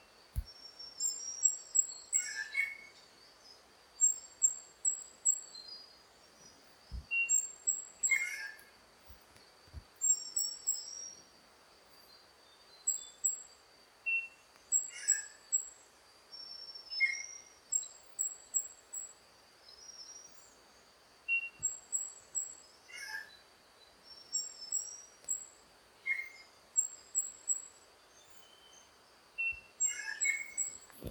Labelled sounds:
Snowy-browed Flycatcher (Ficedula hyperythra)
- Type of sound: call
- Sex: male, uncertain
- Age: adult
- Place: Liwagu River trail, Mount Kinabalu, Sabah, Borneo, Malaysia
- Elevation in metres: 1700
- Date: 2020-03-12 10:53